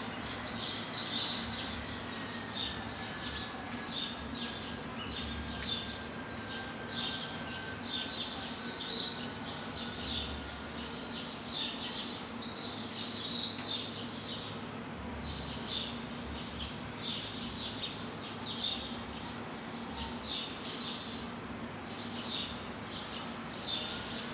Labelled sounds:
Bananaquit (Coereba flaveola)